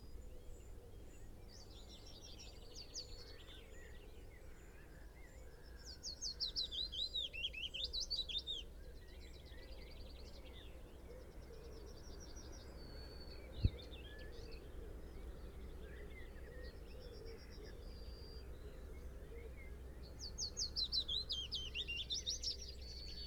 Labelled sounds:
Willow Warbler (Phylloscopus trochilus)
- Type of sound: song
- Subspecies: trochilus
- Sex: male
- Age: adult
- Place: Ryedale District, (near Helperthorpe), North Yorkshire, England, United Kingdom
- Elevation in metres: 90
- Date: 2019-06-07 06:33